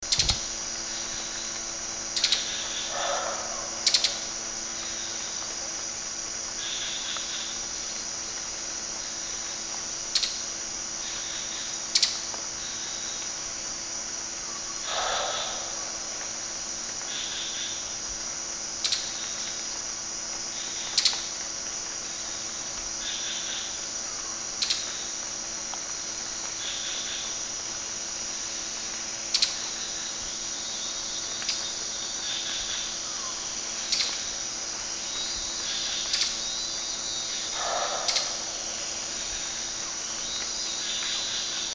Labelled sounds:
Yellow-eared Spiderhunter (Arachnothera chrysogenys)
- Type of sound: call
- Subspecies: chrysogenys
- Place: Pahang; Deerland, Malaysia
- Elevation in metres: 35
- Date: 2009-11-14 10:50
- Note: high in the canopy, and not seen well. Perched then calling in brief flight at end of cut. Only 95% sure of ID but sounds like other recordings of this species. Barking Deer in background